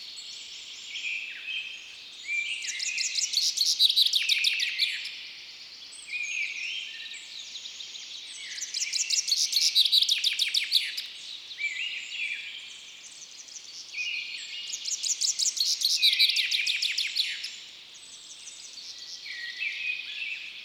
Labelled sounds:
Common Chaffinch (Fringilla coelebs)
- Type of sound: song